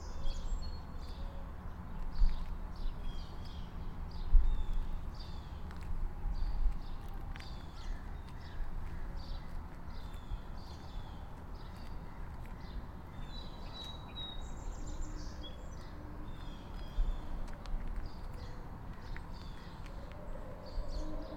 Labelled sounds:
Song Sparrow (Melospiza melodia)
- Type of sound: song